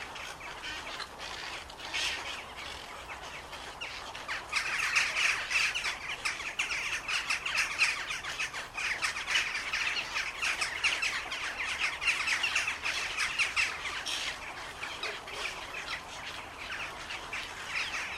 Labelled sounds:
Western Cattle Egret (Bubulcus ibis)
- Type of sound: call